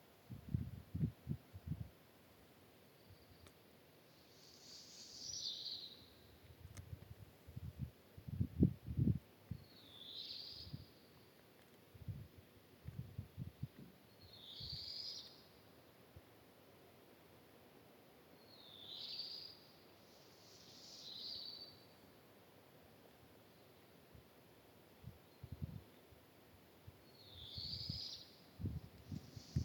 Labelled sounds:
Black Redstart (Phoenicurus ochruros)
- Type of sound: song